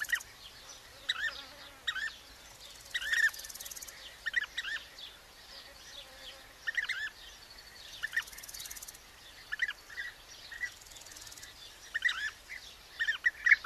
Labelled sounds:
European Bee-eater (Merops apiaster)